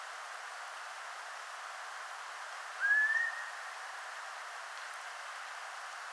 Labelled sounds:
Eurasian Curlew (Numenius arquata)
- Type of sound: nocturnal flight call
- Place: Albussac, Corrèze, Nouvelle-Aquitaine, France
- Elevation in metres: 440
- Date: 2021-03-18 23:38
- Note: Cris isolé